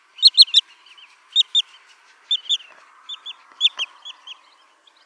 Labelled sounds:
Wood Sandpiper (Tringa glareola)
- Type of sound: call, soft call
- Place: Vauvert, Gard, Occitanie, France
- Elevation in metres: 0
- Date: 2017-07-29 08:00